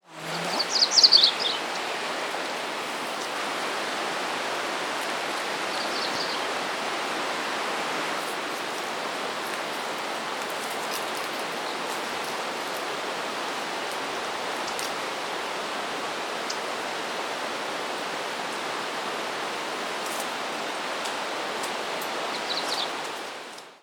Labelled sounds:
MacGillivray's Warbler (Geothlypis tolmiei)
- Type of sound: call, song
- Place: Peaceful Valley - Camp Dick, Colorado, United States
- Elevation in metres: 2800
- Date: 2018-06-07 12:15